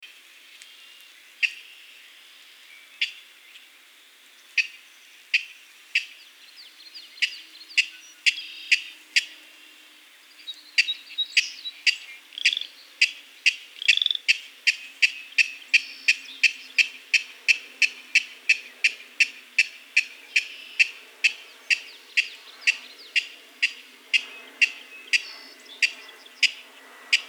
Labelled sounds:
King Rail (Rallus elegans)
- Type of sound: call
- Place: West Chicago, DuPage County, Illinois, United States
- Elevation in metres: 240
- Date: 2018-05-15 19:41